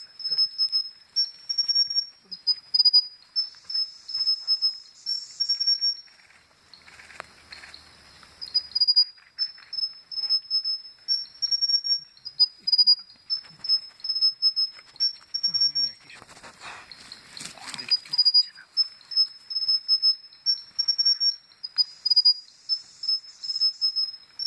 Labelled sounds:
Spotted Elachura (Elachura formosa)
- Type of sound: song